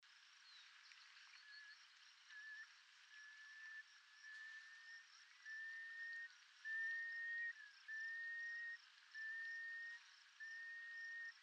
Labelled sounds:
Long-billed Curlew (Numenius americanus)
- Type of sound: song, display song
- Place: Clover Valley, Elko County, Nevada, United States
- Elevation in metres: 1700
- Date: 2018-06-12 10:51